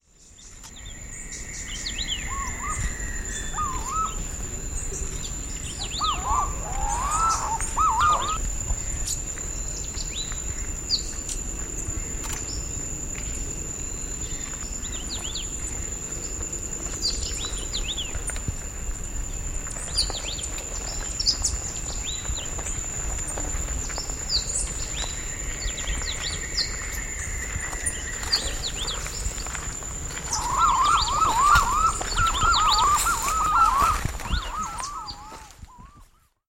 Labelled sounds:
Purple-throated Fruitcrow (Querula purpurata)
- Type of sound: song
- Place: Rio Grande forest reserve, Bolívar, Venezuela
- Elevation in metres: 160
- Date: 2015-02-07 16:30